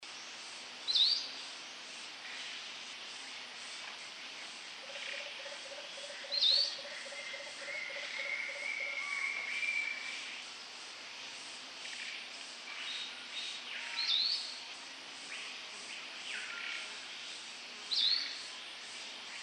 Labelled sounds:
Forest Elaenia (Myiopagis gaimardii)
- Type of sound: song
- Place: Parque Estadual Chandless, Santa Rosa do Purus, Acre, Brazil
- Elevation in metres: 250
- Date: 2008-08-07 11:52